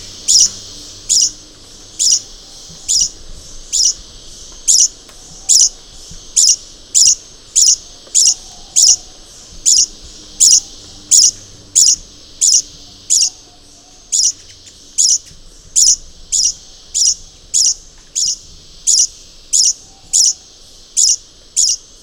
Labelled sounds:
Long-billed Hermit (Phaethornis longirostris)
- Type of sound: song